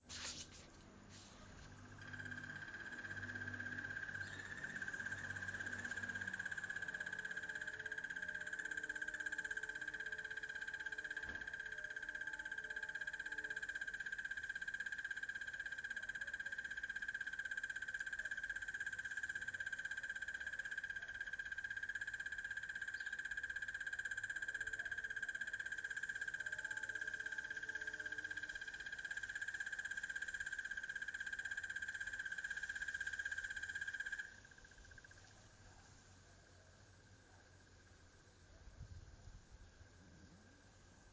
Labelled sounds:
Crested Barbet (Trachyphonus vaillantii)
- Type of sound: call
- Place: Fleurdal, Bloemfontein, Free State, South Africa
- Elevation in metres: 1400
- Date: 2017-05-13 11:30